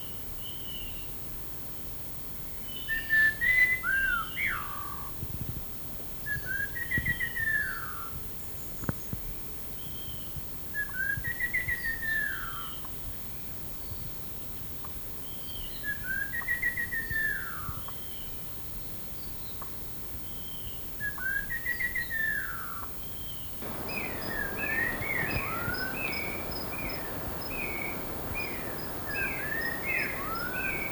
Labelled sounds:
Large Wren-Babbler (Turdinus macrodactylus)
- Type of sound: song